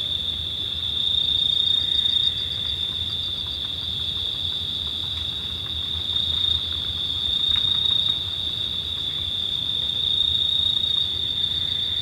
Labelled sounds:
'Santa Marta' Screech-Owl (Megascops sp)
- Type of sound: song